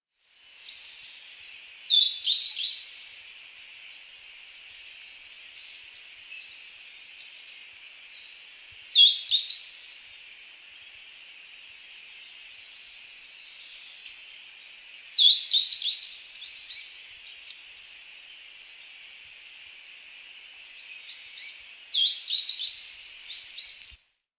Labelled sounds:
Grey-eared Brushfinch (Atlapetes melanolaemus)
- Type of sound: song
- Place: Manu road high, Peru
- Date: 2009-07-20 07:00
- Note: ID certainty 80%. (Archiv. tape 541 side A track 132 seq. A)